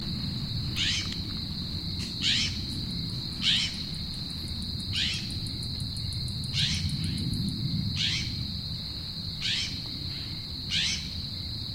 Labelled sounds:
California Scrub Jay (Aphelocoma californica)
- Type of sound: call
- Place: Big Santa Anita Canyon, San Gabriel Mountains, Los Angeles County, California, United States
- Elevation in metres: 600
- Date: 2016-09-23 18:48